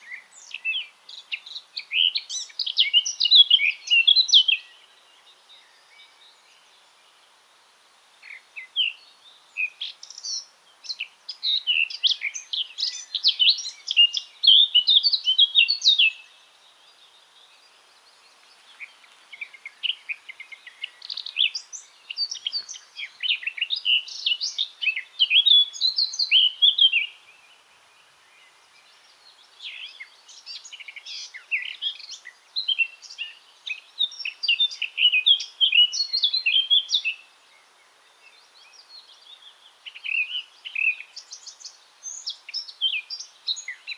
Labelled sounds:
Eurasian Blackcap (Sylvia atricapilla)
- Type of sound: song